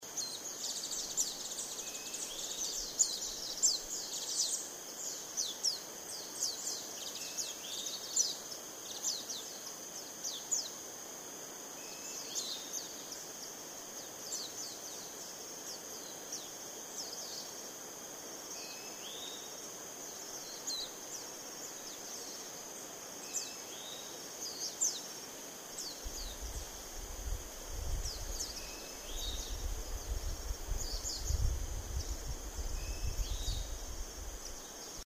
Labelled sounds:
Lowland White-eye (Zosterops meyeni)
- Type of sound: call
- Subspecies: batanis
- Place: Lanyu Township, Taitung County, Taiwan
- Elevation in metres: 60
- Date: 2015-04-14 13:30
- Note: Same group as with XC281899, but more aggressive calls